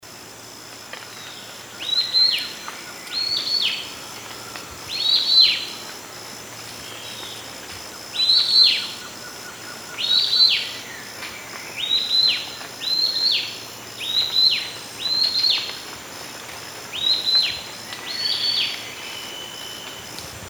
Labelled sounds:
Dot-backed Antbird (Hylophylax punctulatus)
- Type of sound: song
- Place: Rio Teuini, Serginal Tupy, Pauini, Amazonas, Brazil
- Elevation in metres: 100
- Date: 2013-05-08 08:30